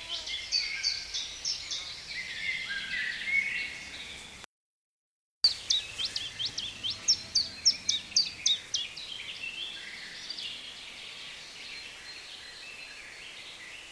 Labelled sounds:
Common Chiffchaff (Phylloscopus collybita)